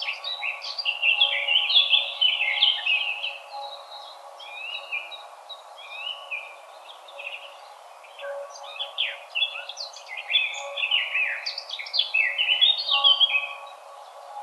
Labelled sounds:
Eurasian Blackcap (Sylvia atricapilla)
- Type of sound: song